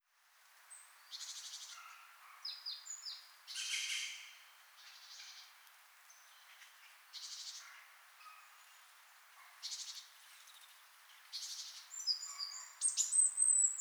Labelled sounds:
Great Tit (Parus major)
- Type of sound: song
- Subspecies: major
- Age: adult
- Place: Ponichala Reserve, Georgia
- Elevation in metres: 360
- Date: 2021-09-29 09:00